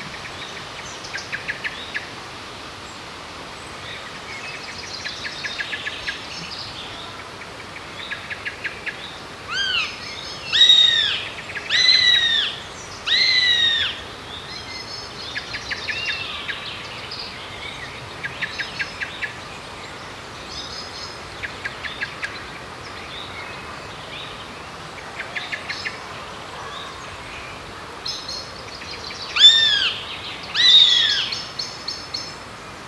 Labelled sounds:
Northern Goshawk (Accipiter gentilis)